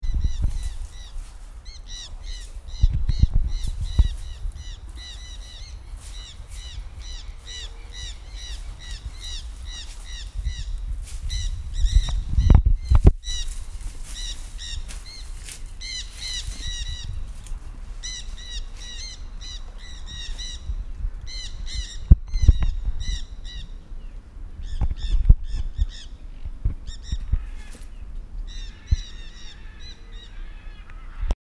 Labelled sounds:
Golden-capped Parakeet (Aratinga auricapillus)
- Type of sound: call
- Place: Israelândia, Israelândia, Goiás, Brazil
- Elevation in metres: 420
- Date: 2016-09-03 08:11
- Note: A group flying dry forest in a top of Pesque-Pague Pirarucu, with Márcia Pamela Carvalho and Erika Cristina Valadão